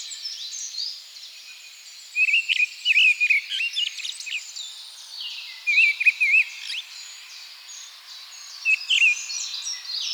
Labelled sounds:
Mistle Thrush (Turdus viscivorus)
- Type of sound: song